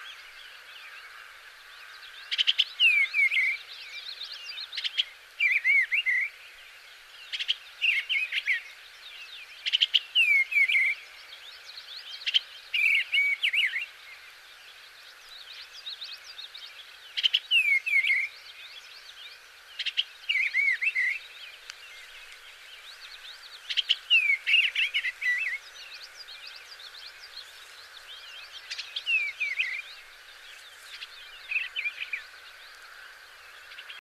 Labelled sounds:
Eastern Bluebird (Sialia sialis)
- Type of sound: dawn song